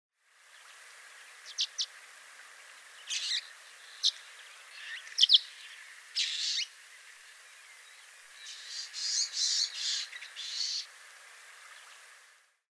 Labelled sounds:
Violet-green Swallow (Tachycineta thalassina)
- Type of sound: call
- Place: Mono Lake, south end, California, United States
- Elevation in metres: 2000
- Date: 2013-05-15 12:11
- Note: near a natural mineral formation (tufa) where they nest, by the lake